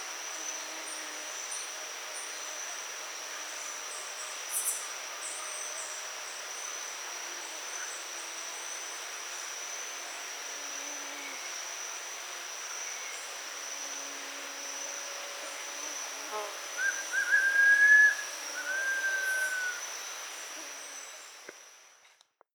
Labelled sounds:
Western Striolated Puffbird (Nystalus obamai)
- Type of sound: song